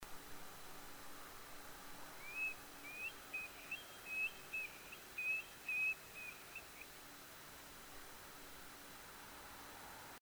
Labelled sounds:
Eurasian Stone-curlew (Burhinus oedicnemus)
- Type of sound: nocturnal flight call
- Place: Esparreguera, Baix Llobregat, Catalunya, Spain
- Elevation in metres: 240
- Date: 2023-03-10 03:30